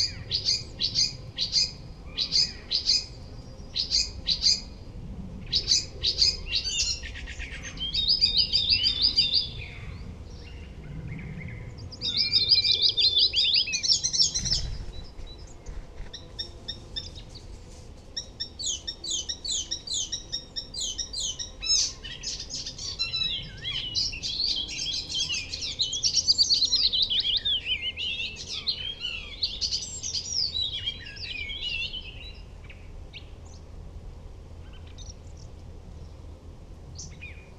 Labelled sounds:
Icterine Warbler (Hippolais icterina)
- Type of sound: song